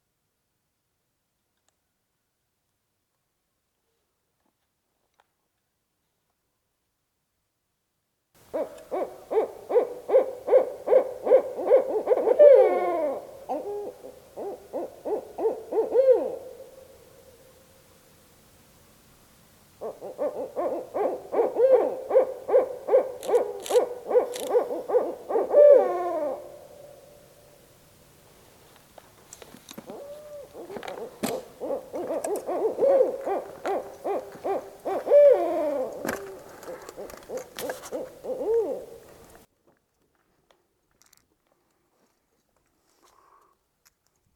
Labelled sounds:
Barred Owl (Strix varia)